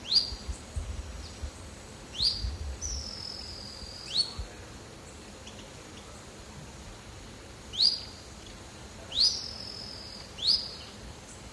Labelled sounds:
Yellow-olive Flatbill (Tolmomyias sulphurescens)
- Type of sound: song